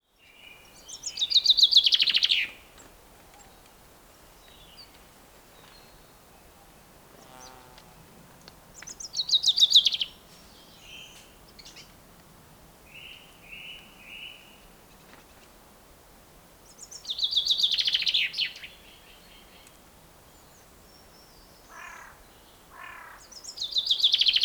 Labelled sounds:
Common Chaffinch (Fringilla coelebs)
- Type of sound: song
- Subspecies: coelebs
- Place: Montirat, Tarn, Occitanie, France
- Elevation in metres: 400
- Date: 2017-02-25 17:35
- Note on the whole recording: Same bird as XC357677 and XC357680